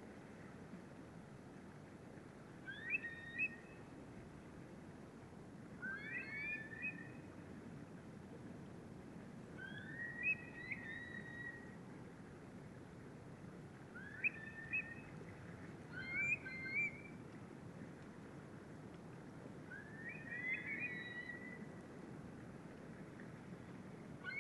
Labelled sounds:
Eurasian Curlew (Numenius arquata)
- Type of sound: nocturnal flight call